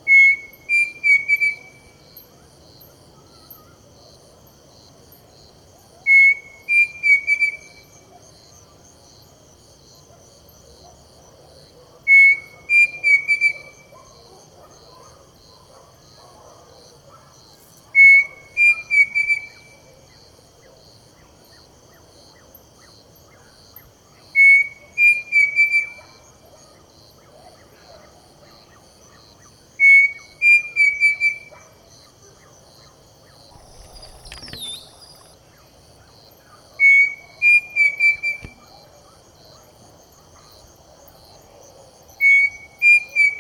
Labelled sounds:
Pavonine Cuckoo (Dromococcyx pavoninus)
- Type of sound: song